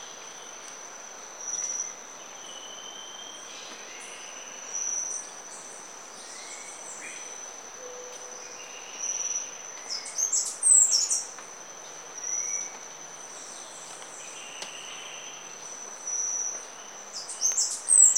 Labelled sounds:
Orange-billed Sparrow (Arremon aurantiirostris)
- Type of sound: call, song
- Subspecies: occidentalis
- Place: Rio Palenque, Patricia Pilar, Pichincha, Ecuador
- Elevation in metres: 180
- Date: 2017-11-14 08:30